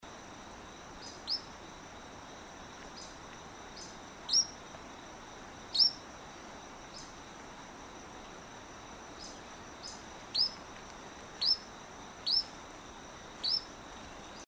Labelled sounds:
Brown Jacamar (Brachygalba lugubris)
- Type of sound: call
- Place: Pava Negra Nature Reserve - Florencia, Caquetá., Colombia
- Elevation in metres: 1400
- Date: 2020-12-26 10:30